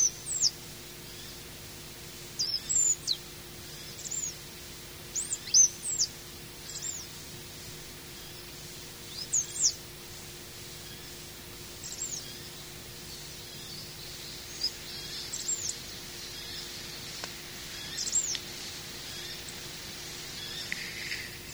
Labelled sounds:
Grey-browed Brushfinch (Arremon assimilis)
- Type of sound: song